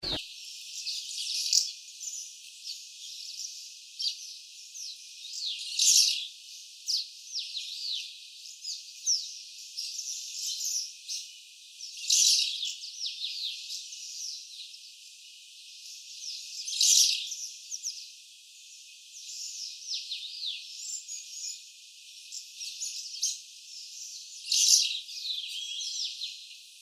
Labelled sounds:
Mascarene Martin (Phedina borbonica)
- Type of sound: flight call
- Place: Toamasina Province; Andasibe-Mantadia National Park, Mantadia, Madagascar
- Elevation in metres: 950
- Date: 2018-09-09 06:00